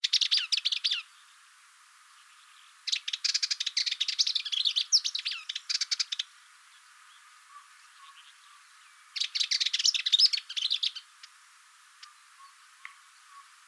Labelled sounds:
Rüppell's Warbler (Curruca ruppeli)
- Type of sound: song
- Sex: male
- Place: Kavaki, Lesbos, Greece
- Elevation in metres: 10
- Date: 2014-04-21 07:30
- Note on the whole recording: Mediterranean scrubland/maquis vegetation on stony slope near coast